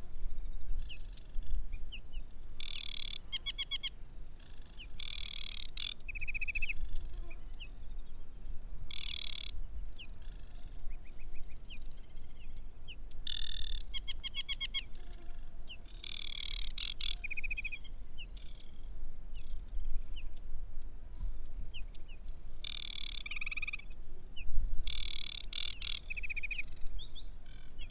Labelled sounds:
Aquatic Warbler (Acrocephalus paludicola)
- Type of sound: song